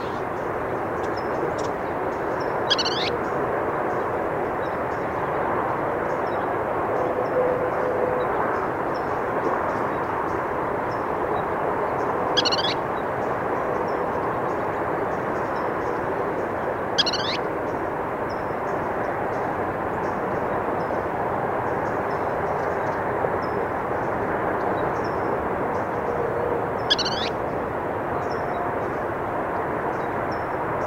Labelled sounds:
Thick-billed Kingbird (Tyrannus crassirostris)
- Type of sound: call